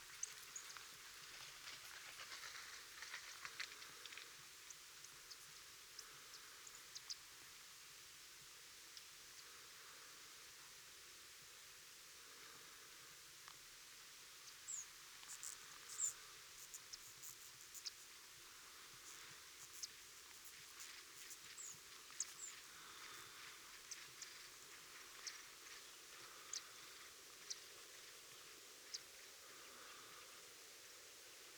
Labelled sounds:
Little Bunting (Emberiza pusilla)
- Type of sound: alarm call, call
- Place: Argalant, Töv, Mongolia
- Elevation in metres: 1200
- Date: 2022-09-10 08:00